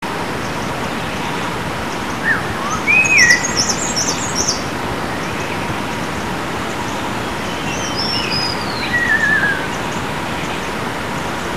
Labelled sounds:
Grey-sided Laughingthrush (Pterorhinus caerulatus)
- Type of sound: song
- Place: Lava, Darjeeling, West Bengal, India
- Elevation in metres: 2000
- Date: 2006-05-03 10:00